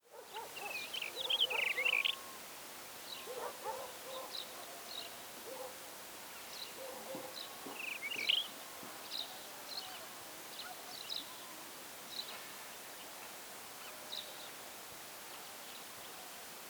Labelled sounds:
White-crowned Wheatear (Oenanthe leucopyga)
- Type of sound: song
- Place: Metlaoui, Gafsa, Tunisia
- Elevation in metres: 240
- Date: 2016-02-10 08:40